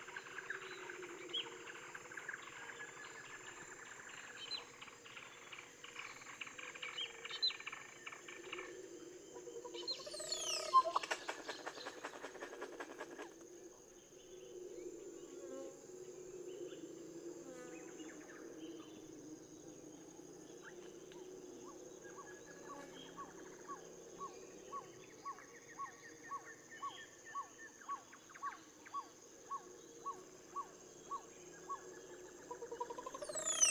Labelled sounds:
Crested Oropendola (Psarocolius decumanus)